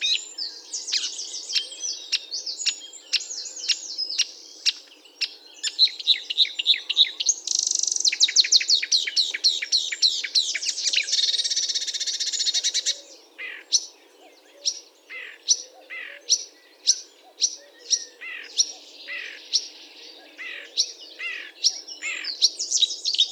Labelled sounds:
Marsh Warbler (Acrocephalus palustris)
- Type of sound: song